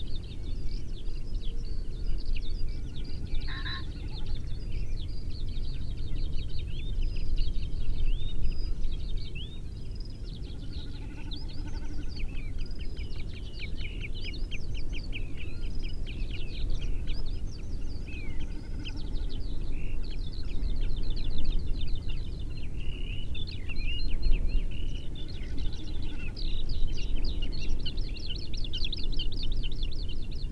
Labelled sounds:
Common Snipe (Gallinago gallinago)